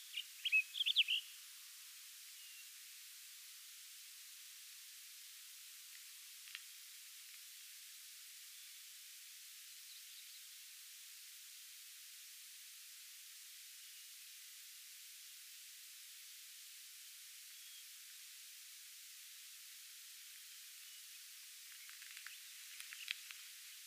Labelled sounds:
Townsend's Solitaire (Myadestes townsendi)
- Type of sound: flight song